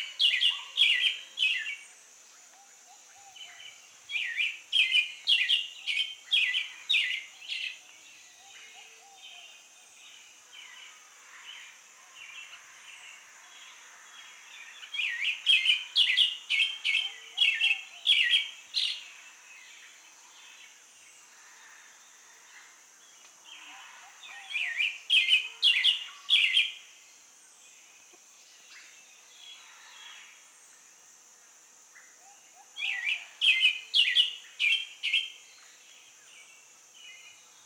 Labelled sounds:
Black-billed Thrush (Turdus ignobilis)